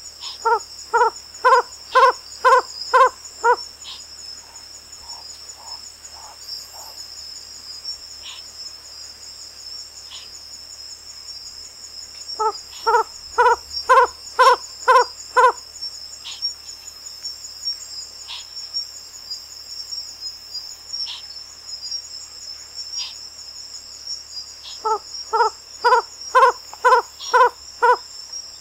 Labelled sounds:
Torotoroka Scops Owl (Otus madagascariensis)
- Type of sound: song